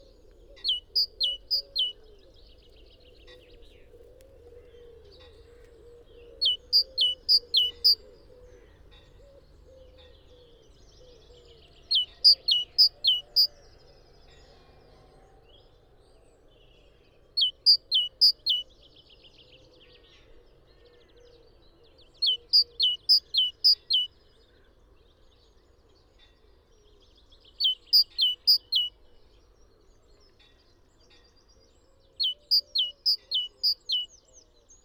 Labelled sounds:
Great Tit (Parus major)
- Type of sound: song
- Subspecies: newtoni
- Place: Ryedale District (near Helperthorpe), North Yorkshire, England, United Kingdom
- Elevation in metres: 80
- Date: 2018-03-21 05:04